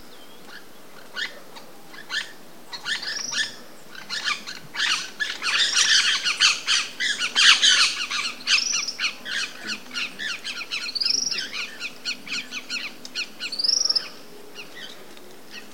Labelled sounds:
Crimson-bellied Parakeet (Pyrrhura perlata)
- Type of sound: call
- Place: Floresta Estadual Rio Preto-Jacundá, Machadinho d'Oeste, Rondônia, Brazil
- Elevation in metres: 80
- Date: 2018-07-25 08:00
- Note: Small flock, initially perched, then flight